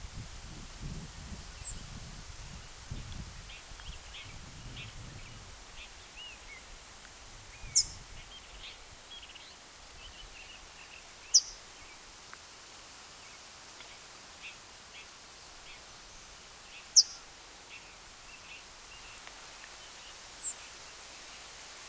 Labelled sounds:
Yellowhammer (Emberiza citrinella)
- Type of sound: alarm call, call
- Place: Mykolaivs'kyi district, Lviv Oblast, Ukraine
- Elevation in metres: 340
- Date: 2018-06-14 13:30